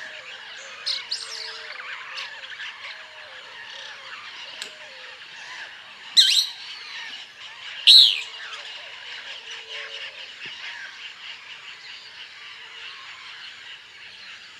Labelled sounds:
White-fronted Amazon (Amazona albifrons)
- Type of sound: call